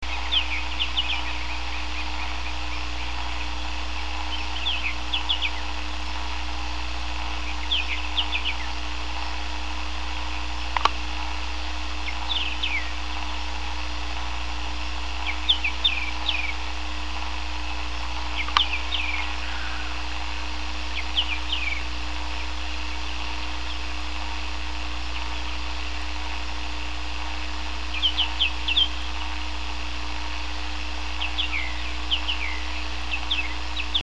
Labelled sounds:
Tropical Mockingbird (Mimus gilvus)
- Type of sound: song
- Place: Praia do Gamela, Sirinhaém, Pernambuco, Brazil
- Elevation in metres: 0
- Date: 2006-06-25 07:13